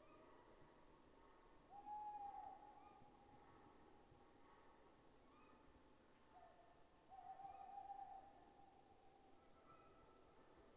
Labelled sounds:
Tawny Owl (Strix aluco)